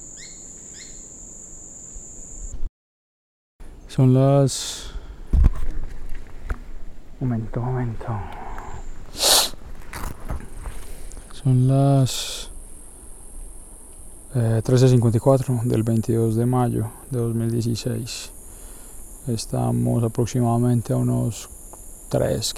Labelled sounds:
Buff-throated Tody-Tyrant (Hemitriccus rufigularis)
- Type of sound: song